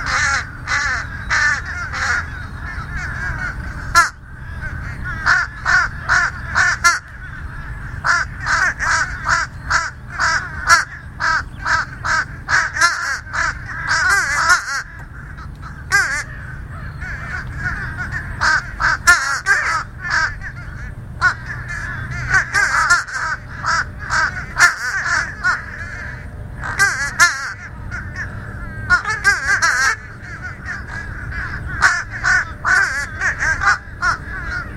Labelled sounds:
Fish Crow (Corvus ossifragus)
- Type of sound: call